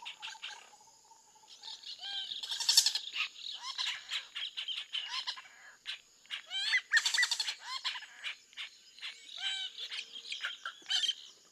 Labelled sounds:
Yellow-rumped Cacique (Cacicus cela)